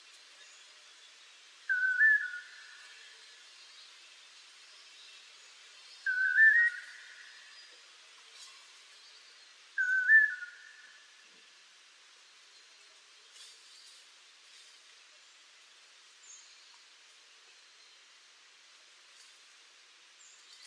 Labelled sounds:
Long-tailed Manakin (Chiroxiphia linearis)
- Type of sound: call